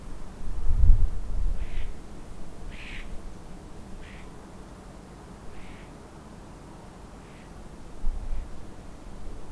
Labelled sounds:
Common Starling (Sturnus vulgaris)
- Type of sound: call, nocturnal flight call
- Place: Amersfoort, Amersfoort, Utrecht, Netherlands
- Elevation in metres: 10
- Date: 2020-03-08 02:15
- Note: Night recording in garden. Sound amplified